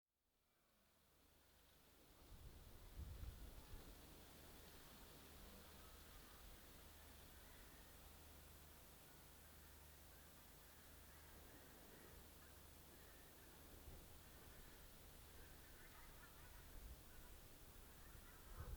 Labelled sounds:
Pink-footed Goose (Anser brachyrhynchus)
- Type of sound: nocturnal flight call
- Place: Rùm, Highland Council, Scotland, United Kingdom
- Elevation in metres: 10
- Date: 2021-10-05 20:05
- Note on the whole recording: migrating flock